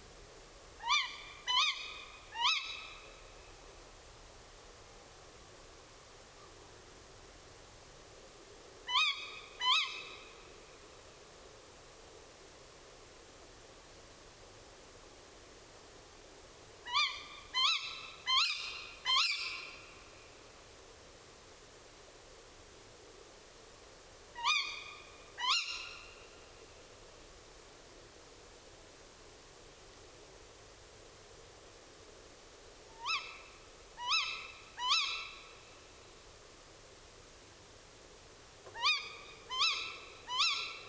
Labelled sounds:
Tawny Owl (Strix aluco)
- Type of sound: duet